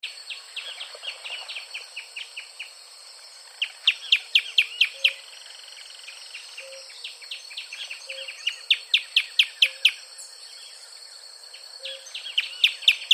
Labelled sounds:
Band-tailed Hornero (Furnarius figulus)
- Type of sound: call, song
- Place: Reserva Ecológica de Guapi Açu (REGUA), RJ, Brazil
- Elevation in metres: 30
- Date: 2015-11-22 07:00
- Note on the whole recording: Group of at least 3 birds